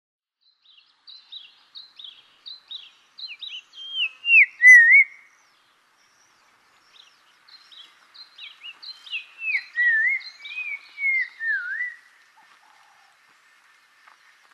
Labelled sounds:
Black-crowned Tchagra (Tchagra senegalus)
- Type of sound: song
- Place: Spioenkop Dam area, Kwazulu-Natal, South Africa
- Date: 2014-10-27 13:00